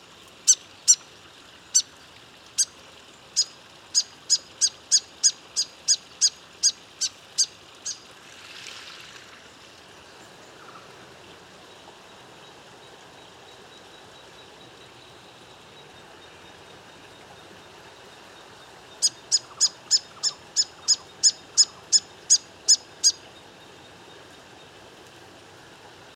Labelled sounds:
Grey Fantail (Rhipidura albiscapa)
- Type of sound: call